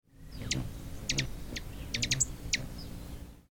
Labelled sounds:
Purple-collared Woodstar (Myrtis fanny)
- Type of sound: call
- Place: Cabanaconde, Caylloma, Arequipa, Peru
- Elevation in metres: 3300
- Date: 2016-12-13